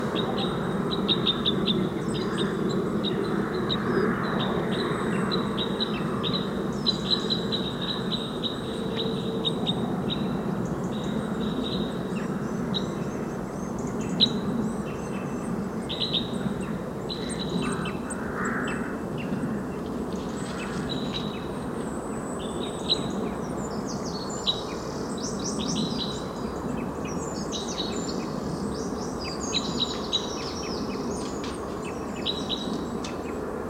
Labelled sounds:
Red Crossbill (Loxia curvirostra)
- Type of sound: call, flight call
- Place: Great Britain (near Old Warden), Central Bedfordshire, England, United Kingdom
- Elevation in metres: 60
- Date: 2020-11-07 08:30